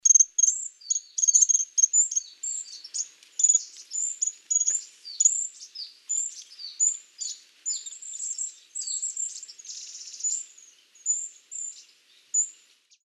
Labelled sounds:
Black-faced Warbler (Abroscopus schisticeps)
- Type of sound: call
- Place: Lower Mandala road, Arrunachal Pradesh, India
- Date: 2018-04-05 15:00